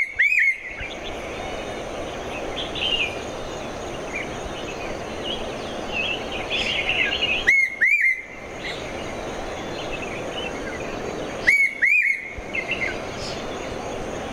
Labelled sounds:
Large Hawk-Cuckoo (Hierococcyx sparverioides)
- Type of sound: song